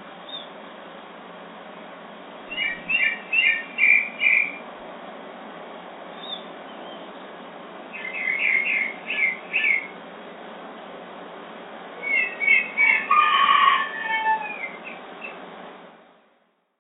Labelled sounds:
Pale-breasted Thrush (Turdus leucomelas)
- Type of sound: song